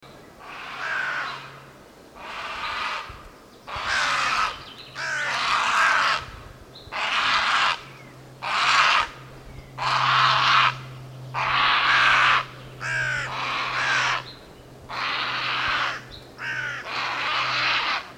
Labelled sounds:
Grey Heron (Ardea cinerea)
- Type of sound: call
- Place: Billuddens NR, Uppland, Sweden
- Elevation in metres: 5
- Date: 2010-06-30 8:00
- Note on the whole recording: first a 1st year fledgeling, towards the end also calls of an adult